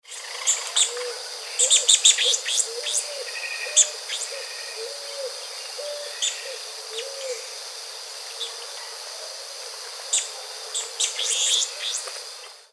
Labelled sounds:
Golden-crowned Warbler (Basileuterus culicivorus)
- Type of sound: song, alternative song
- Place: Distrito de Dirceu, ca 14 km de Marília, SP, Brazil
- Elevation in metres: 14
- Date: 2007-07-22 09:00